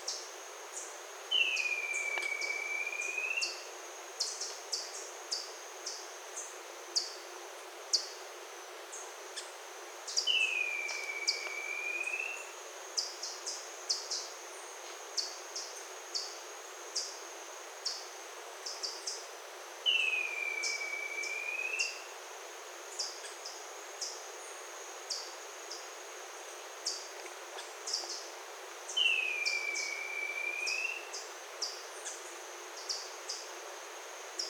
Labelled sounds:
Paradise Tanager (Tangara chilensis)